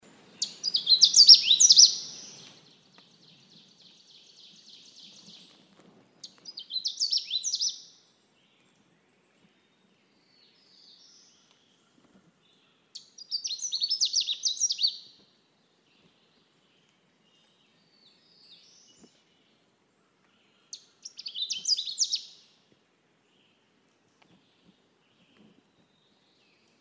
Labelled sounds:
Canada Warbler (Cardellina canadensis)
- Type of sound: song
- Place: Caroline (near Brooktondale), Tompkins County, New York, United States
- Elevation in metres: 420
- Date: 2018-06-29 08:00